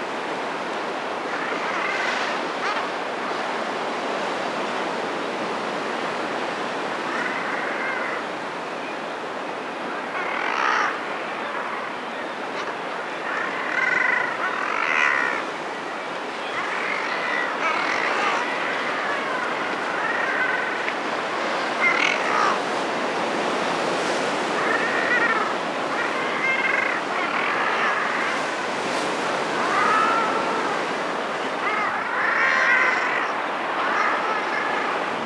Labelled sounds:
Thick-billed Murre (Uria lomvia)